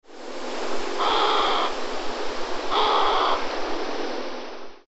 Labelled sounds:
Snowy Egret (Egretta thula)
- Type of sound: song
- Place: Arroyo Maldonado-Rincon del Indio, Maldonado, Uruguay
- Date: 2005-02-15